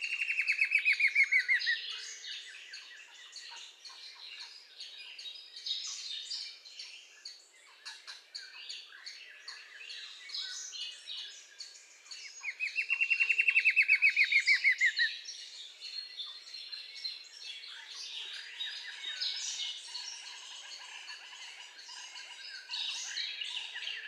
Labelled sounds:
Pale-billed Woodpecker (Campephilus guatemalensis)
- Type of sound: call